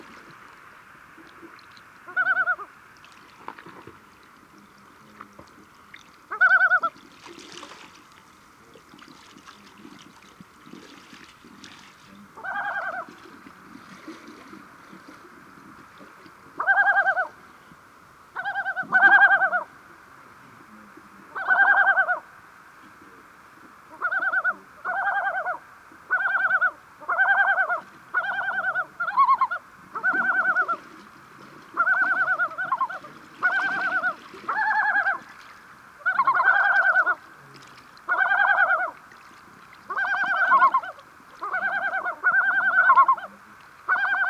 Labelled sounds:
Yellow-billed Loon (Gavia adamsii)
- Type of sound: call
- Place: Allaikhovsky District, Sakha Republic, Russian Federation
- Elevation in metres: 10
- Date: 2017-07-08 19:30